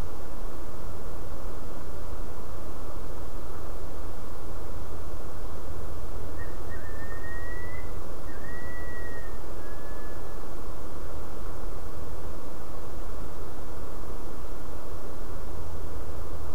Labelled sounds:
Western Striolated Puffbird (Nystalus obamai)
- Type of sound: song